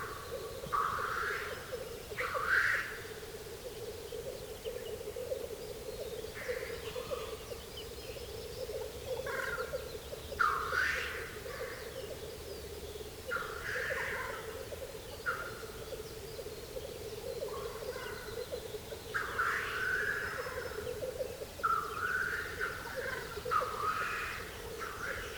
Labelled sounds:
Black Grouse (Lyrurus tetrix)
- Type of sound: song